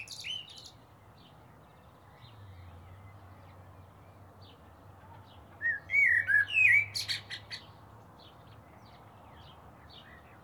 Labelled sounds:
Common Blackbird (Turdus merula)
- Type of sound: song